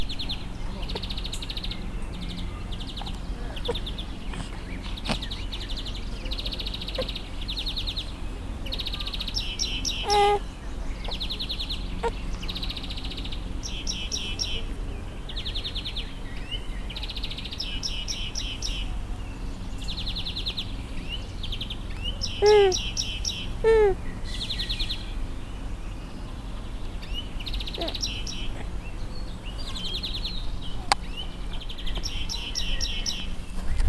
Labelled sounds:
European Greenfinch (Chloris chloris)
- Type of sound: call, song
- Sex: male
- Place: Verkių seniūnija (near Vilnius), Vilniaus miesto savivaldybė, Vilnius County, Lithuania
- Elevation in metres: 110
- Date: 2014-06-14 17:52
- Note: Area abierta en tendido electrico. After playback. Identified initially as Spinus spinus, identity corrected by Herman van der Meer (See discussion). Seems that misjudged size and colouration in this one, would like to see it more carefully again next 5-6/7/14